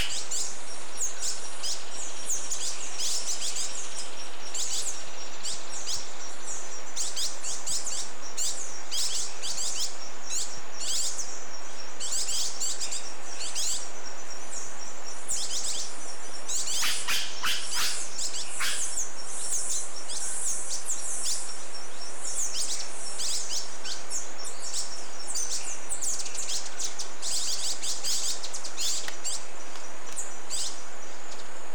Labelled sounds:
Green-headed Tanager (Tangara seledon)
- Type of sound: call